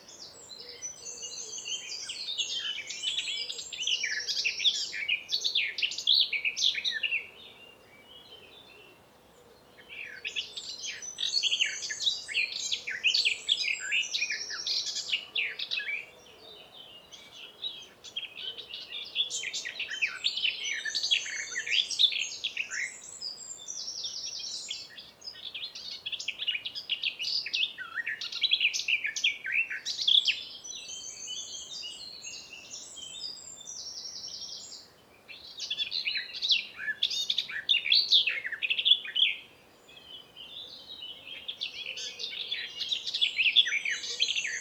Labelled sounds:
Garden Warbler (Sylvia borin)
- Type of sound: song